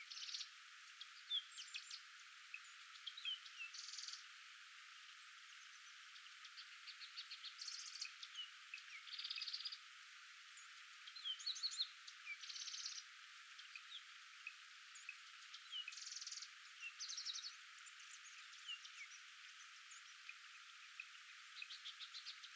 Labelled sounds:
Grass Wren (Cistothorus platensis)
- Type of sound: song